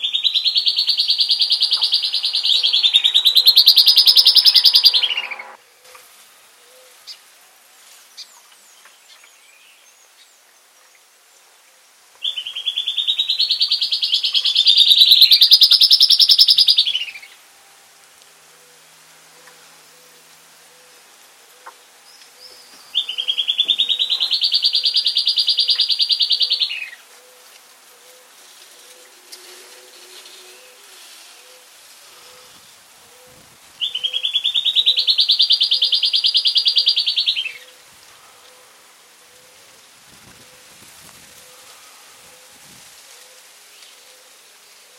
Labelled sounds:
Silvered Antbird (Sclateria naevia)
- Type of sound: song